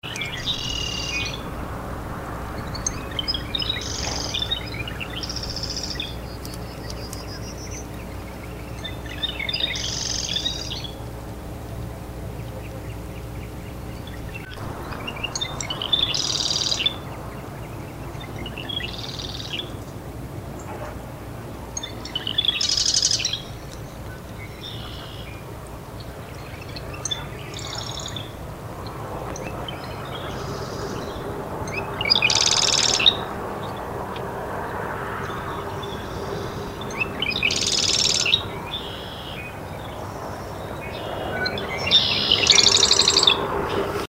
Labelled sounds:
Marsh Wren (Cistothorus palustris)
- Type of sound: song
- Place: United States Robert K. Rees State Park, New Port Richey, Pasco, Florida, United States
- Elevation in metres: 0
- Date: 2013-04-14 08:30